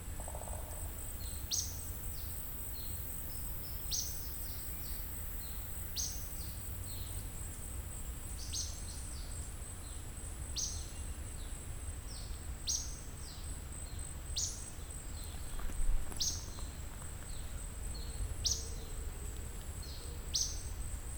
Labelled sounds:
Acadian Flycatcher (Empidonax virescens)
- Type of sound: call